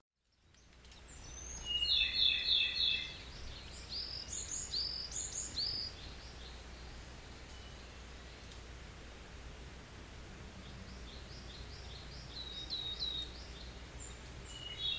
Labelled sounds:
Ryukyu Robin (Larvivora komadori)
- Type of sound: song
- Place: Amami-shi, Kagoshima-ken, Japan
- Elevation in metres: 250
- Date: 2019-03-15 06:48
- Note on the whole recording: • Filtering: None, fade-in and fade-out only. • Habitat: In the subtropical forest. • Weather: cloud